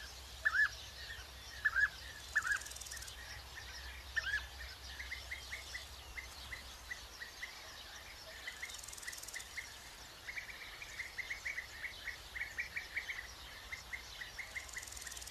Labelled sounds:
European Bee-eater (Merops apiaster)